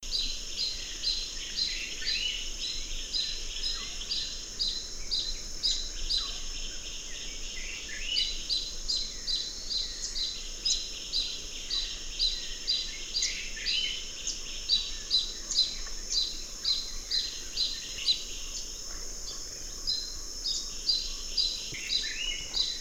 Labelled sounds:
Black Bee-eater (Merops gularis)
- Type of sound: song
- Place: The Neck, Bwindi NP, Kinkiizi, Kanungu, Western Region, Uganda
- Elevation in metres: 1500
- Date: 2020-03-05 14:00